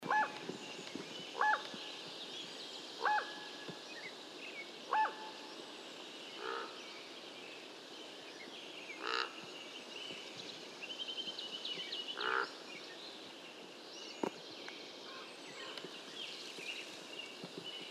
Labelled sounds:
Northern Raven (Corvus corax)
- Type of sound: call
- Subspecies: sinuatus
- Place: Lower Penstemon CG, South Hills, Idaho, United States
- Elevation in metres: 2000
- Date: 2018-06-14 05:47